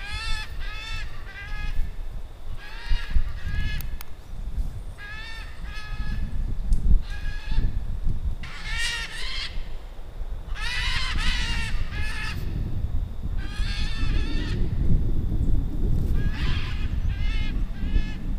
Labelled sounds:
Military Macaw (Ara militaris)
- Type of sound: flight call